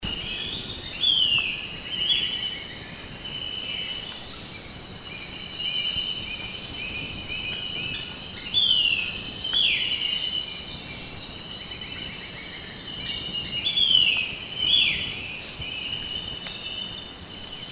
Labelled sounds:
Ringed Antpipit (Corythopis torquatus)
- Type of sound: song
- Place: San Lorenzo, Loreto, Peru
- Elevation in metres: 160
- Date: 2013-06-20 06:00